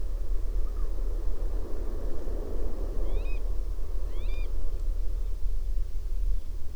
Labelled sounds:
Little Grebe (Tachybaptus ruficollis)
- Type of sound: call
- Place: Tacumshin Lake (East End), County Wexford, Ireland
- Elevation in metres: 0
- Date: 2023-05-27 23:30